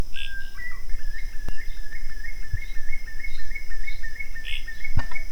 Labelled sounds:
Black-tailed Tityra (Tityra cayana)
- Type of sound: call
- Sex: female
- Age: adult
- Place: Goiânia, Goiás, Fazenda Lageado, Brazil
- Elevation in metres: 900
- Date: 2021-07-01 12:02